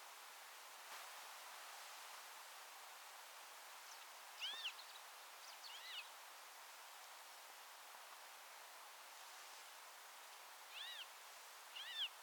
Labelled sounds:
Western Marsh Harrier (Circus aeruginosus)